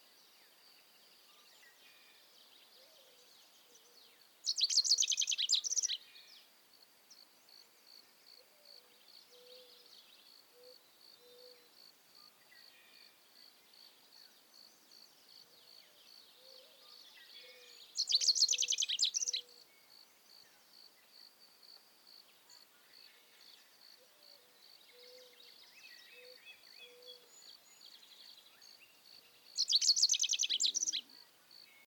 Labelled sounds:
Rufous-crowned Sparrow (Aimophila ruficeps)
- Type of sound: song